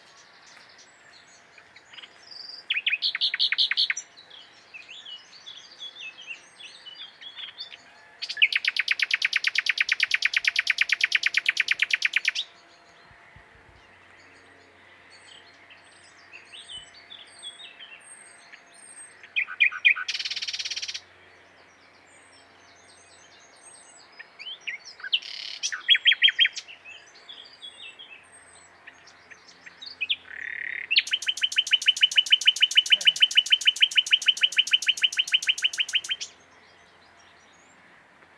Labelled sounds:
Common Nightingale (Luscinia megarhynchos)
- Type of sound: song